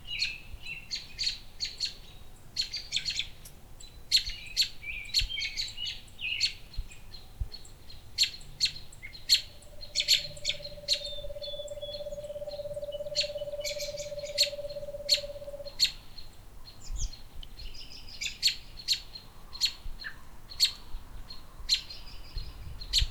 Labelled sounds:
Eastern Screech Owl (Megascops asio)
- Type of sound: song